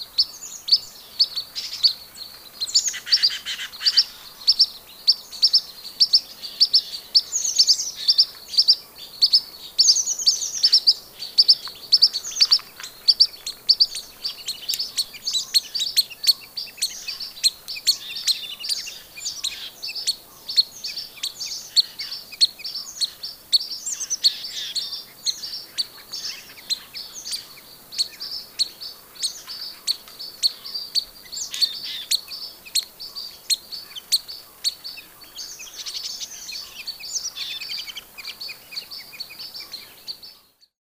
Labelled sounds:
Pygmy Nuthatch (Sitta pygmaea)
- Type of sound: call